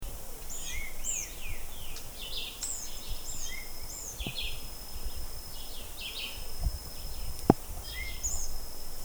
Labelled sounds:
Variegated Flycatcher (Empidonomus varius)
- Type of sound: song
- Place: Faz. Verde Mar, Ribas do Rio Pardo, Mato Grosso do Sul, Brazil
- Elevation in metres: 380
- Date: 2012-09-13 06:30